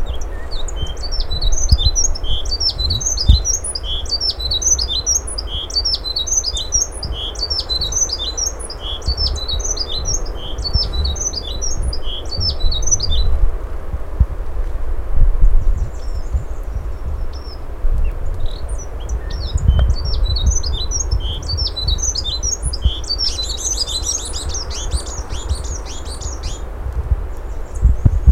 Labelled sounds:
Timberline Wren (Thryorchilus browni)
- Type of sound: song